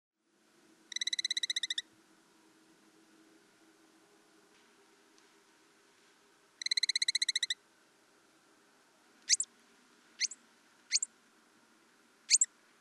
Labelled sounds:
Henderson's Ground Jay (Podoces hendersoni)
- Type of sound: call
- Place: Semi-desert west of Golmud, Qinghai, China
- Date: 2019-07-18 07:30